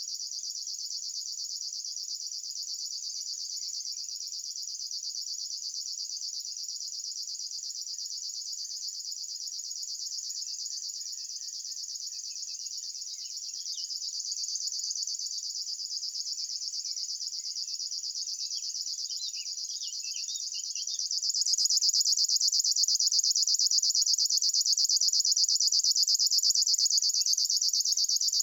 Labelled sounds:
River Warbler (Locustella fluviatilis)
- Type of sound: song